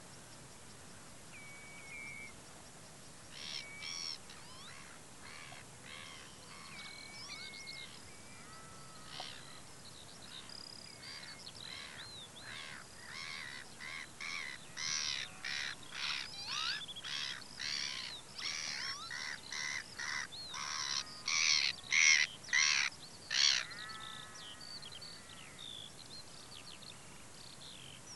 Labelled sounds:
Black-headed Gull (Chroicocephalus ridibundus)
- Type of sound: flight call
- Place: Coddstown, Wexford, County Wexford, Ireland
- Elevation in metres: 0
- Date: 2022-05-07 07:30